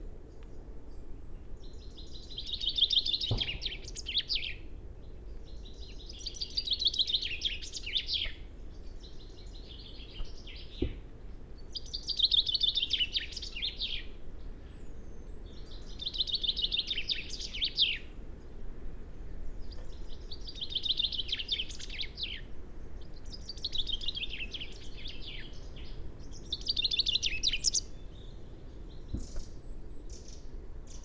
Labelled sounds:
Common Chaffinch (Fringilla coelebs)
- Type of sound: song
- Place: Ryedale District (near West Lutton), North Yorkshire, England, United Kingdom
- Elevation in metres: 100
- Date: 2016-02-10 08:44